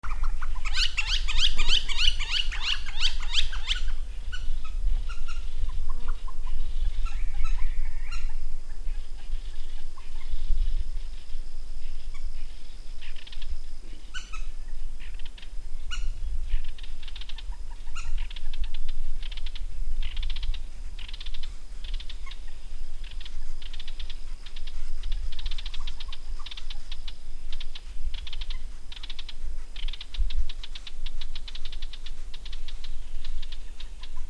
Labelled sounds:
Northern Flicker (Colaptes auratus)
- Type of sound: song
- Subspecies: mexicanoides
- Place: Lagos de Montebello, Lago Pojoj entrance road, Mexico
- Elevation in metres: 1500
- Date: 2007-06-15 07:45